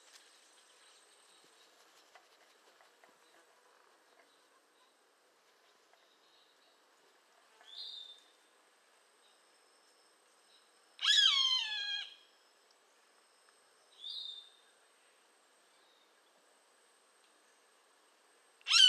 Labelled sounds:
Roadside Hawk (Rupornis magnirostris)
- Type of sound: call